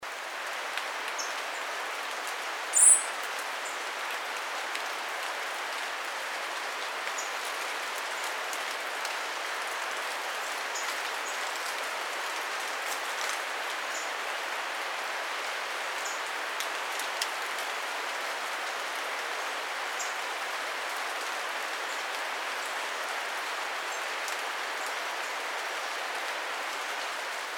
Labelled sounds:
Yellow-whiskered Bush Tanager (Chlorospingus parvirostris)
- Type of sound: call
- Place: Huancabamba, Piura, Peru
- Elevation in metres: 2100
- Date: 2014-06-11 15:30
- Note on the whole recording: Natural vocalizations from a small group that was part of a mixed flock in a very small patch of primary forest. Perched about 1-3m up. Loud river in back. The four loud "tzzreee" calls are the focal sound